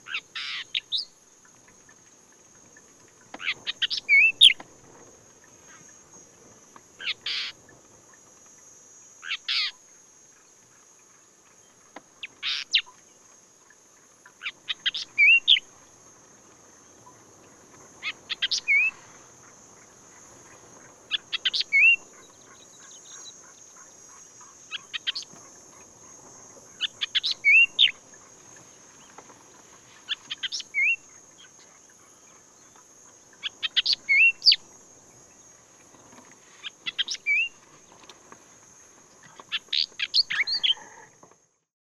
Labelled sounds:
Yellow-bellied Eremomela (Eremomela icteropygialis)
- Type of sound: call, imitation, song
- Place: Etosha National Park, Namibia
- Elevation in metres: 1100
- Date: 2016-11-13 15:00
- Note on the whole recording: Recorded in dry plains with sparse vegetation. No bird seen singing. ID certainty 90%